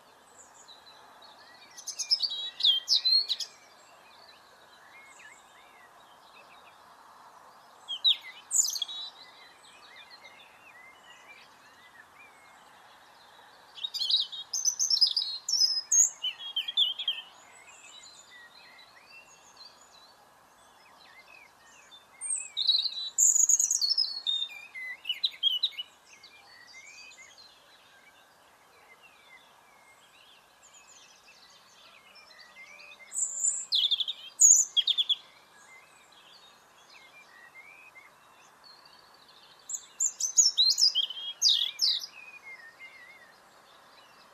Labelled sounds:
European Robin (Erithacus rubecula)